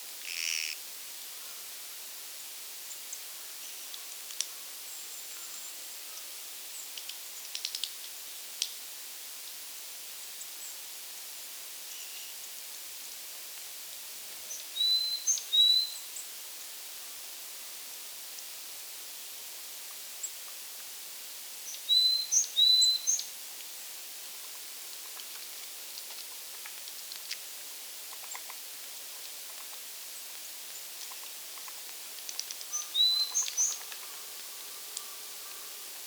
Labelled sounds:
Varied Tit (Sittiparus varius)